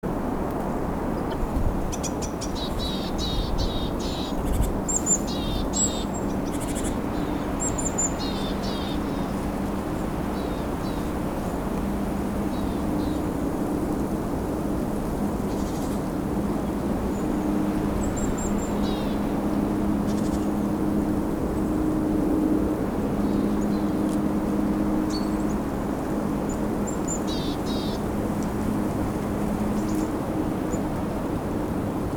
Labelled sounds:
Willow Tit (Poecile montanus)
- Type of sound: call
- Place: Cheboksary, gorod Cheboksary, Республика Чувашская - Чувашия, Russian Federation
- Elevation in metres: 190
- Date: 2014-03-22 12:00